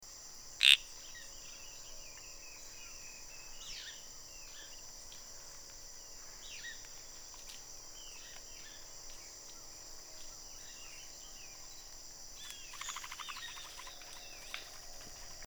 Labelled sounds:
Black-tailed Tityra (Tityra cayana)
- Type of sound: call
- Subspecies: cayana
- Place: Mitu, Vaupes, Colombia
- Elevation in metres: 190
- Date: 2011-06-08 07:40
- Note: natural vocalization; one call from a male bird and then some loud wing sounds as it takes off